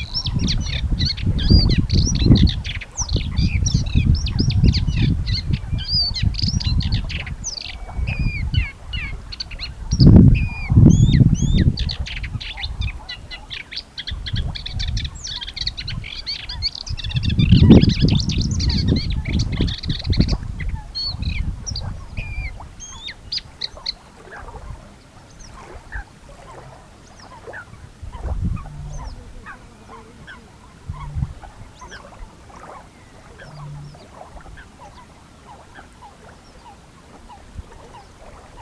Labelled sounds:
Moustached Warbler (Acrocephalus melanopogon)
- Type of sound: song